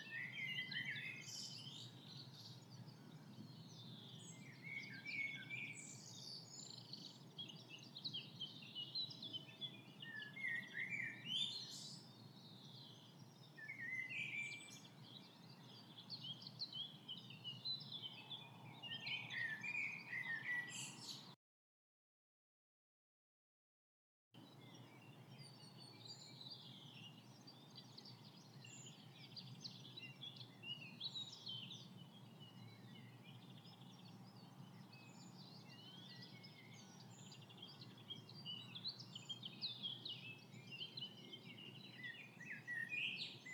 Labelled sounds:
Common Blackbird (Turdus merula)
- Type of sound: song